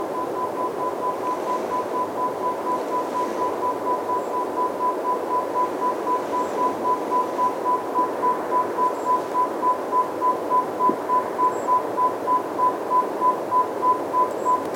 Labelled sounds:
Northern Saw-whet Owl (Aegolius acadicus)
- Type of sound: begging call, song
- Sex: female, male
- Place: Cedar Spring, San Gabriel Mountains, Los Angeles County, California, United States
- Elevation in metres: 2100
- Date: 2020-05-17 20:12
- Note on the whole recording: Male toots and high-pitched female begging calls. We heard only a few of the female calls. Recorded at a nest cavity. Habitat: open forest with white fir, Jeffrey pine, sugar pine, and incense cedar. Equipment: Sony PCM-M10, Sennheiser ME62, and a Telinga 22 inch parabola mounted on a tripod